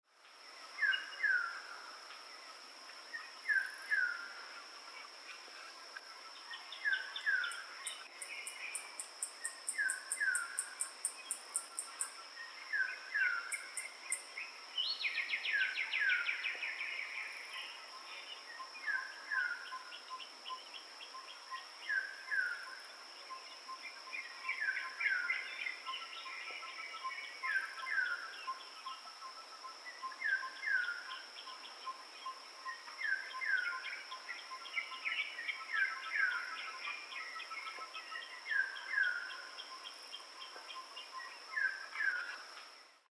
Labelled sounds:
Olive Long-tailed Cuckoo (Cercococcyx olivinus)
- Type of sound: call
- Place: Buhoma, Bwindi Impenetrable Forest, Uganda
- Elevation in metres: 1500
- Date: 2015-03-01 11:20